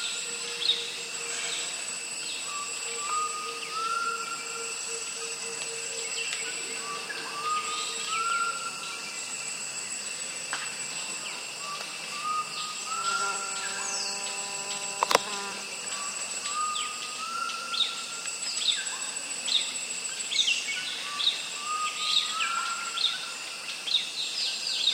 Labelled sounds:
Black Cuckoo (Cuculus clamosus)
- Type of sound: song